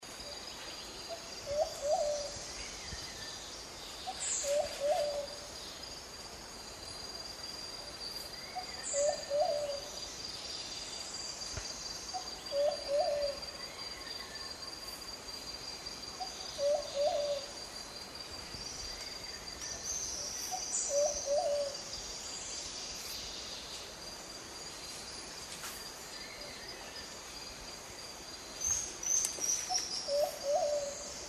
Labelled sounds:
Plumbeous Pigeon (Patagioenas plumbea)
- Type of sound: song
- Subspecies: pallescens
- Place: Ecuador Pachicutza, El Pangui, Zamora Chinchipe, Ecuador
- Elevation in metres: 1600
- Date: 2013-04-06 07:00